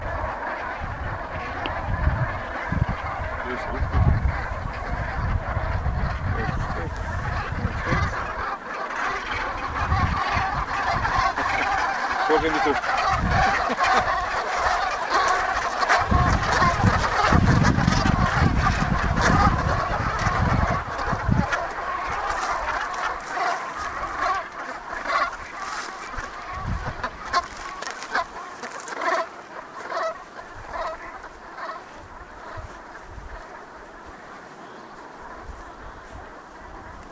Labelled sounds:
Brant Goose (Branta bernicla)
- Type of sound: call, flight call
- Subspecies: bernicla
- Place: Noordburen, Wieringen., Netherlands
- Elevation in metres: 0
- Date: 2019-01-20 15:11
- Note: Groups flying back from mudflats to inland grasslands, close to observers